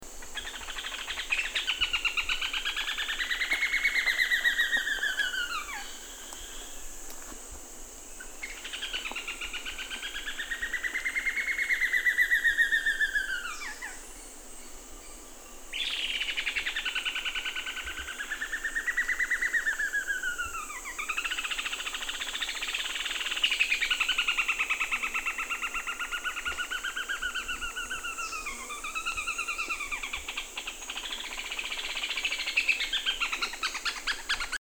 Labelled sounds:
Amazonian Barred Woodcreeper (Dendrocolaptes certhia)
- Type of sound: call, song
- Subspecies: medius
- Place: Rebio do Gurupi, Brazil
- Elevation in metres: 80
- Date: 2018-06-23 10:30